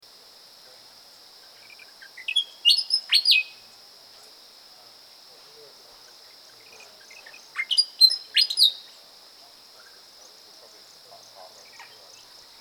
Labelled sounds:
Willie Wagtail (Rhipidura leucophrys)
- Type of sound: song
- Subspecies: leucophrys
- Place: nr Deniliquin, New South Wales, Australia
- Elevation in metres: 90
- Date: 2015-10-14 19:00
- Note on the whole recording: (not the actual site). Singing at dusk